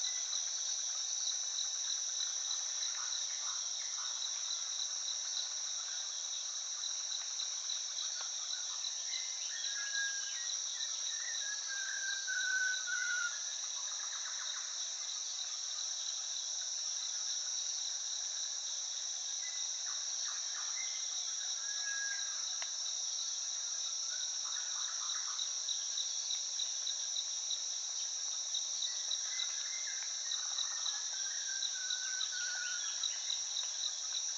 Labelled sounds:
Red-tailed Bristlebill (Bleda syndactylus)
- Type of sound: song